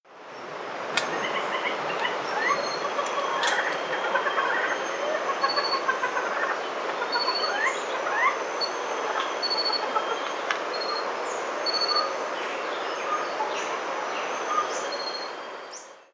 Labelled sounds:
Speckled Chachalaca (Ortalis guttata)
- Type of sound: call
- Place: Bosque El Algarrobo, Vereda San Pedro, Tamara, Casanare, Colombia
- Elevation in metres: 600
- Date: 2015-03-22 06:10